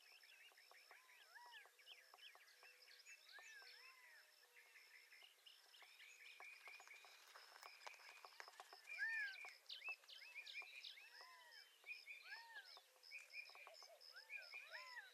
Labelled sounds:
Northern Mockingbird (Mimus polyglottos)
- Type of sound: song